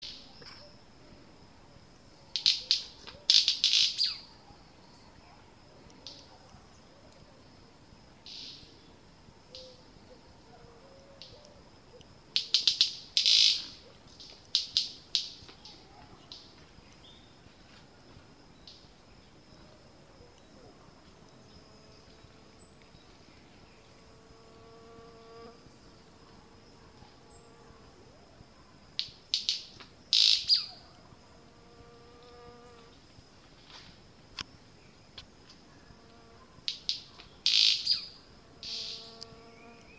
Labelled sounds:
White-bearded Manakin (Manacus manacus)
- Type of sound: song
- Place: Afonso Cláudio, Afonso Cláudio, Espírito Santo, Brazil
- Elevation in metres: 950
- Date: 2014-11-29 15:30